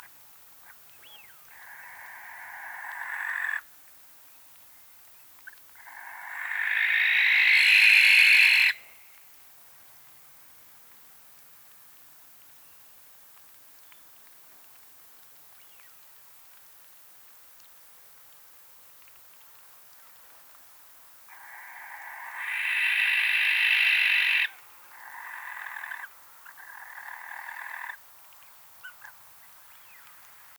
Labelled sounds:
Western Barn Owl (Tyto alba)
- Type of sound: call
- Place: Hessay, York, England, United Kingdom
- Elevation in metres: 20
- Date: 2023-12-19 01:30
- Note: call, perched at roost. HPF 500Hz for traffic